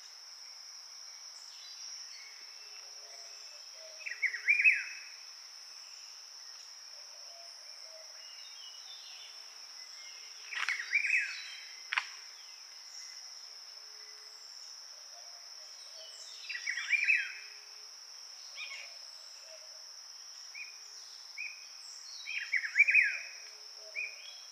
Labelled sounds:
Rufous-browed Peppershrike (Cyclarhis gujanensis)
- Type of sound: song